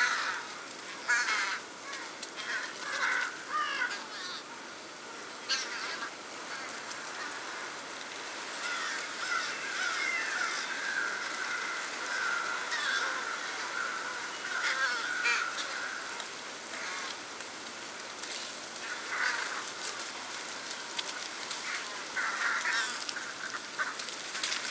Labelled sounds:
American Crow (Corvus brachyrhynchos)
- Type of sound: call